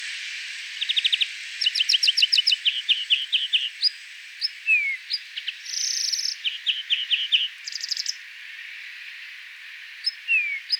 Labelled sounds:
European Greenfinch (Chloris chloris)
- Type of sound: song
- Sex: male, uncertain
- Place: Grønnåsen kirke, Tromsø, Troms Og Finnmark, Norway
- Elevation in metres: 80
- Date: 2020-04-08 11:00
- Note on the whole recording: Mixpre3 II & Telinga MK2 directed to a clump of trees ab 20 meters away. Full gain 32 bit float file and then normalized in Audition and further edit in Audicity